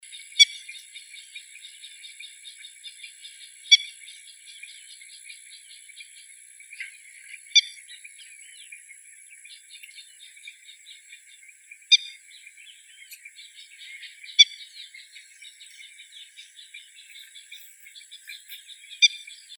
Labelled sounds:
Common Gallinule (Gallinula galeata)
- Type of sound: song, subsong
- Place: Piscicola NY, Colombia
- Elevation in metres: 900
- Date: 2020-09-13 11:00